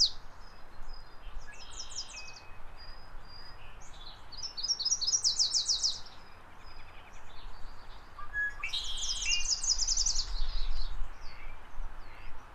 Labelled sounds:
American Yellow Warbler (Setophaga aestiva)